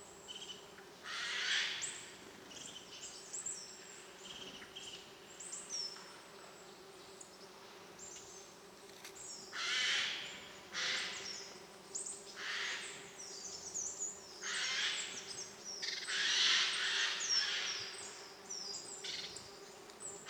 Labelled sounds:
Eurasian Jay (Garrulus glandarius)
- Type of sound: call